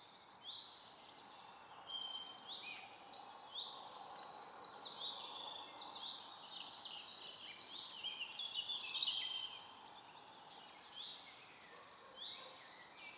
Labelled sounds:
Collared Flycatcher (Ficedula albicollis)
- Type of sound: call, song
- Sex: male
- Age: adult
- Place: Arrondissement de Mulhouse (near Leymen), Haut-Rhin, Grand Est, France
- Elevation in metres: 480
- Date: 2023-05-26 08:30
- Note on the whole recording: 2cy male, vagrant here